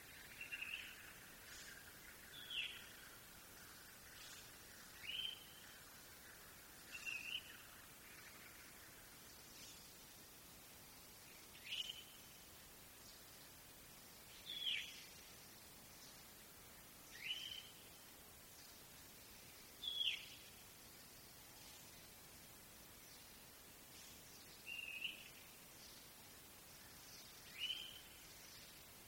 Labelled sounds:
Streaked Wren-Babbler (Gypsophila brevicaudata)